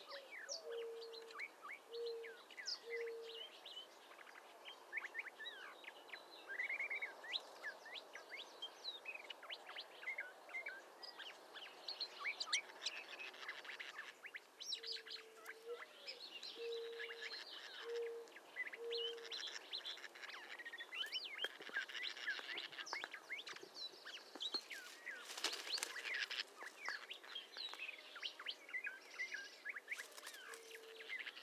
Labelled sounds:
Curve-billed Thrasher (Toxostoma curvirostre)